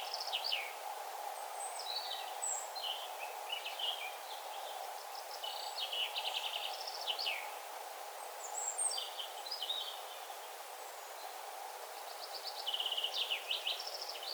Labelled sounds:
European Robin (Erithacus rubecula)
- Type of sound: song